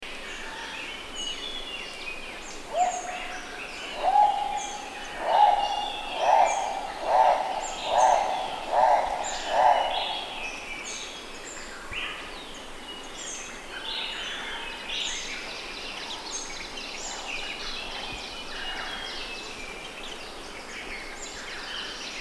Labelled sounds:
Schalow's Turaco (Tauraco schalowi)
- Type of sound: song
- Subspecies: schalowi
- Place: Chowo Forest patch, Nyika NP, Zambia
- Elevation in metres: 2200
- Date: 2015-12-01 07:24